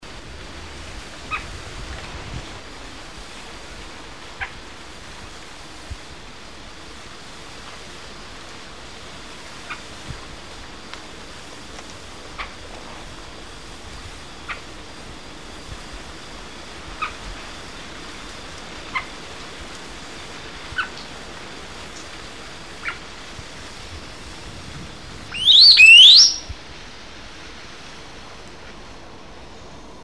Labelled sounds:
Chestnut-capped Piha (Lipaugus weberi)
- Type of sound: call, song
- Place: Reserva La Serrana (Vereda La Serrana), Anori, Antioquia, Colombia
- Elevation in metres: 1800
- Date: 2000-06-05 16:00
- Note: Originals cuts